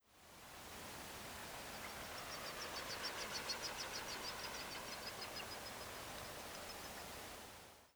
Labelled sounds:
Mallard (Anas platyrhynchos)
- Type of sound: wingbeats
- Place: Rämsi, Elva Parish, Tartu maakond, Estonia
- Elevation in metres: 30
- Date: 2020-04-27 21:30